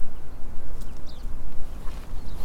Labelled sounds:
Richard's Pipit (Anthus richardi)
- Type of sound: flight call
- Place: Carolles, Manche, Normandie, France
- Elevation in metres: 40
- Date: 2019-11-12 09:00
- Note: En migration active